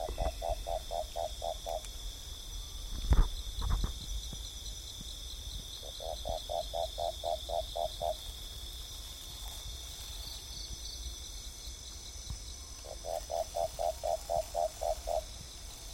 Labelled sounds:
Alor Boobook (Ninox plesseni)
- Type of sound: song
- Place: Subo, Apui, Alor, Indonesia
- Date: 2014-04-05 20:53
- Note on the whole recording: This bird was also photographed